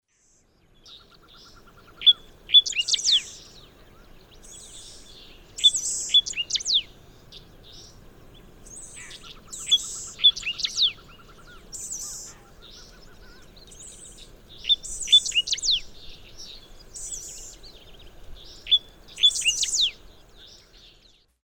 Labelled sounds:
Collared Warbling Finch (Poospiza hispaniolensis)
- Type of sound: song
- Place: Guayas: "Ecuasal", near Salinas, Santa Elena Peninsula, Ecuador
- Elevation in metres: 10